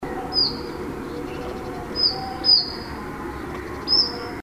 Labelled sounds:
Brown Rock Chat (Oenanthe fusca)
- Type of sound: call
- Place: Chhapar, Churu, Rajasthan, India
- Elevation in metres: 300
- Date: 2012-11-08